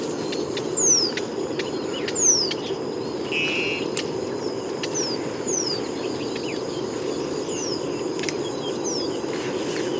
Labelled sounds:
Chinese Penduline Tit (Remiz consobrinus)
- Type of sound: flight call
- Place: Mai Po Nature Reserve, New Territories, Hong Kong, China
- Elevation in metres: 10
- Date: 2021-11-19 07:30
- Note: Three birds flying out of reedbed